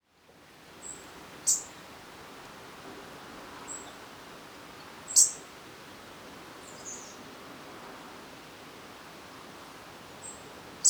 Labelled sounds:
European Robin (Erithacus rubecula)
- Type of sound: call
- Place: Ribeira da Assêca - Ponte São Domingos, Tavira, Faro, Portugal
- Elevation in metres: 10
- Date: 2022-10-08 12:05